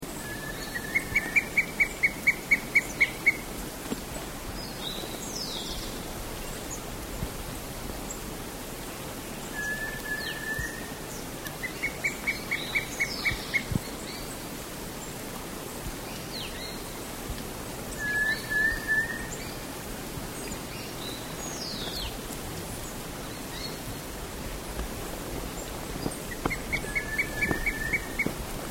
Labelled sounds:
Rufous-bellied Bush Tyrant (Myiotheretes fuscorufus)
- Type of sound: call
- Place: Corani low, Cochabamba, Bolivia
- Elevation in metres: 2500
- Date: 1992-08-28